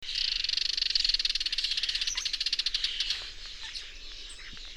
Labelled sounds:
Barred Warbler (Curruca nisoria)
- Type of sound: alarm call
- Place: Gmina Białowieża, Hajnówka County, Podlaskie Voivodeship, Poland
- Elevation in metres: 160
- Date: 2007-05-31 12:00